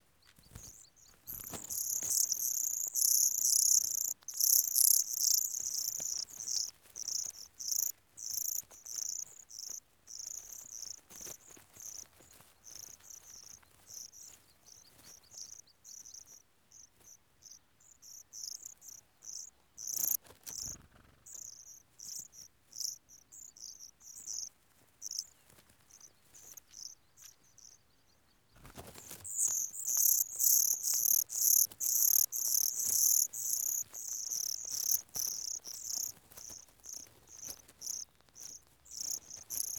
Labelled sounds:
European Stonechat (Saxicola rubicola)
- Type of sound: begging call
- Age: nestling
- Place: Druridge Bay, Northumberland, England, United Kingdom
- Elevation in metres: 0
- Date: 2002-06-25 05:30
- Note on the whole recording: feeding visits x2, yg approx 10d old; very close, mic in nest